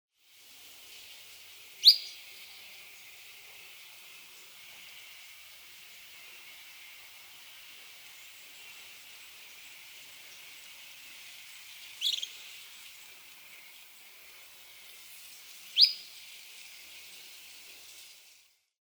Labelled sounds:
La Sagra's Flycatcher (Myiarchus sagrae)
- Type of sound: call, flight call
- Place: Matheson Hammock Park, Miami-Dade County, Florida, United States
- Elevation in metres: 0
- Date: 2014-01-25 14:04
- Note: in city park with many trees, vagrant it called and then flew to a nearby tree giving a flight call, it then called again